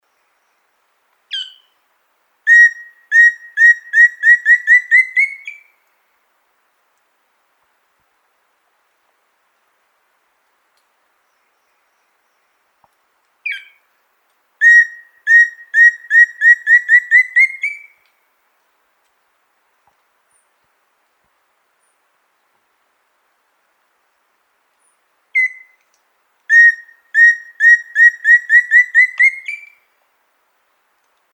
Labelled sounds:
Chestnut-naped Antpitta (Grallaria nuchalis)
- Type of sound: song
- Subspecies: ruficeps
- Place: RNA El Colibrí del Sol, Colombia
- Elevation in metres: 3500
- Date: 2013-03-22